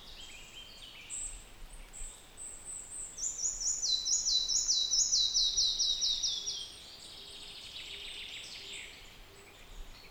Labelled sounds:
Red-breasted Flycatcher (Ficedula parva)
- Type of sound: song